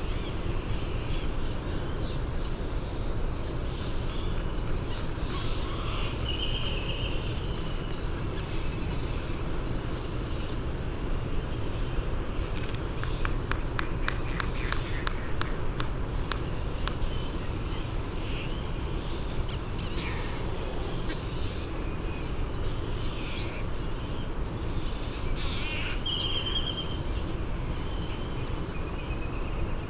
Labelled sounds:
Laysan Albatross (Phoebastria immutabilis)
- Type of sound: call